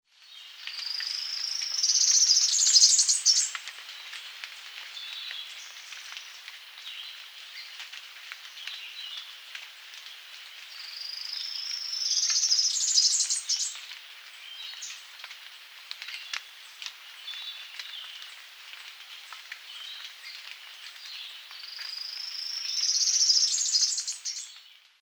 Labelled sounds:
Three-striped Warbler (Basileuterus tristriatus)
- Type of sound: song
- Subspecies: baezae
- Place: Napo: 'Cabañas San Isidro', 1-2 km SW Cosanga, Ecuador
- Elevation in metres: 2000